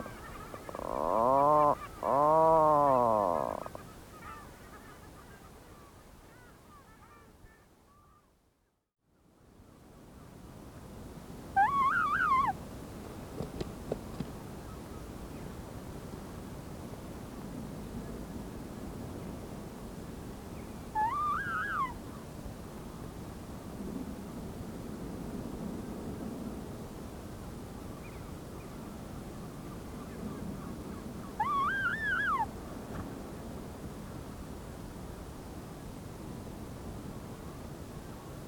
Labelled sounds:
Atlantic Puffin (Fratercula arctica)
- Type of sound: call